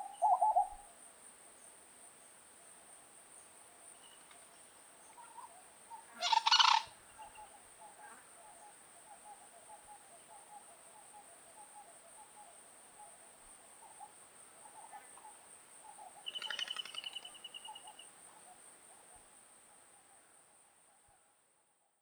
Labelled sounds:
Vinaceous Dove (Streptopelia vinacea)